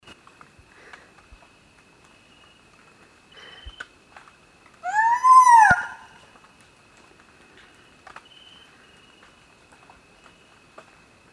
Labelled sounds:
Black-banded Owl (Strix huhula)
- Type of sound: call
- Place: Cabañas San Isidro, Cosanga, Napo, Ecuador
- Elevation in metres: 2100
- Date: 2019-02-25 20:30
- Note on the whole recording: "San Isidro" type